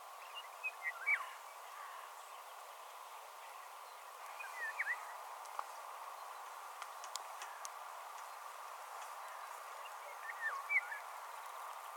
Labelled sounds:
Eurasian Golden Oriole (Oriolus oriolus)
- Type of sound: song
- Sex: male
- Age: adult
- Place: Saint-Savinien, Charente-Maritime, Nouvelle-Aquitaine, France
- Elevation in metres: 0
- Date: 2020-08-19 09:30